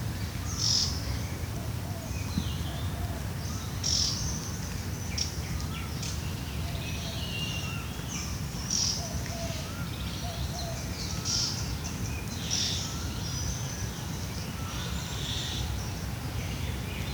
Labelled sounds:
Taiga Flycatcher (Ficedula albicilla)
- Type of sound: call